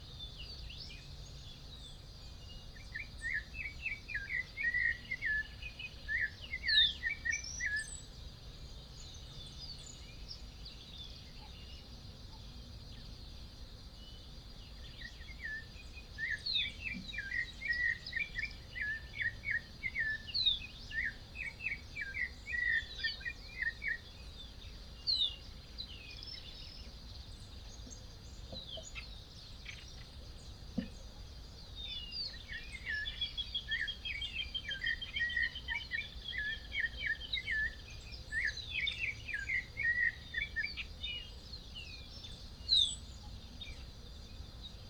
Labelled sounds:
Rufous-bellied Thrush (Turdus rufiventris)
- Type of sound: call, song
- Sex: male
- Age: adult
- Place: Colón, Departamento Colón, Entre Ríos, Argentina
- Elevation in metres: 10
- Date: 2020-12-11 05:30